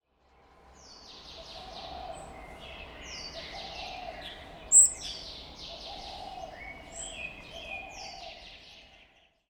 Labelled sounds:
Grey-backed Thrush (Turdus hortulorum)
- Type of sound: call, flight call
- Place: Tianlin Community, Shanghai, China
- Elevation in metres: 10
- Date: 2024-03-22 05:50